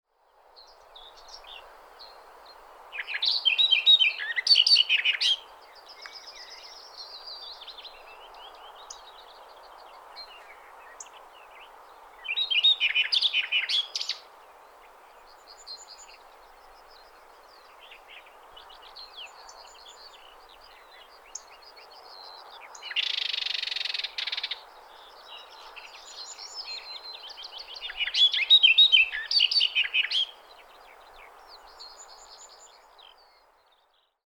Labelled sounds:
Barred Warbler (Curruca nisoria)
- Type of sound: song
- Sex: male
- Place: Gmina Żuromin (near Młudzyn), żuromiński, mazowieckie, Poland
- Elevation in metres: 120
- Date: 2016-05-05 10:30